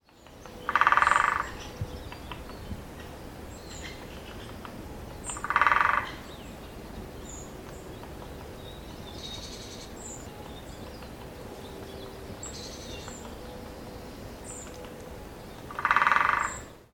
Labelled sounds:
Great Spotted Woodpecker (Dendrocopos major)
- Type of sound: drumming
- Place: Mölndal, Mölndal Municipality, Västra Götaland County, Sweden
- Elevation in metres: 60
- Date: 2022-02-22 08:20